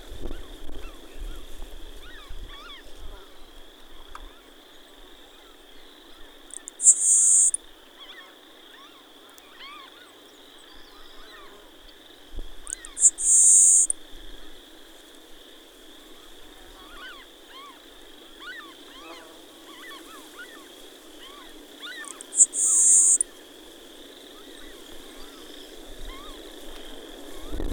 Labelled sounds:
LeConte's Sparrow (Ammospiza leconteii)